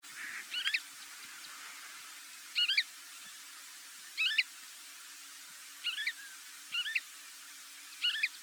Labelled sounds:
Cape Bunting (Emberiza capensis)
- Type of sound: call
- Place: Kagga Kamma PNR, Western Cape, South Africa
- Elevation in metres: 1100
- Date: 2017-09-29 07:30